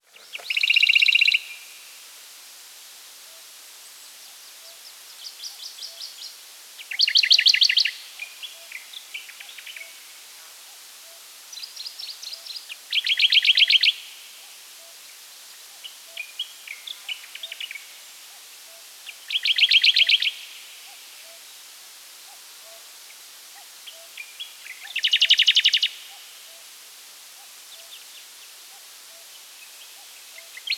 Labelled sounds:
Radde's Warbler (Phylloscopus schwarzi)
- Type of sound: song
- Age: adult
- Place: 乌尔旗汗东北(NE Wuerqihan), China
- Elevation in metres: 750
- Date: 2023-07-16 08:11
- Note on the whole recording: bird singing in a larch tree in natural condition